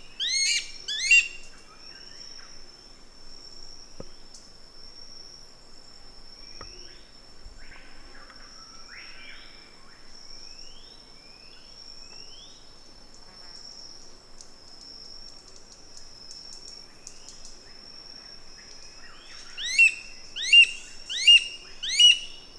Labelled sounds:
Variable Goshawk (Accipiter hiogaster)
- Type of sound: call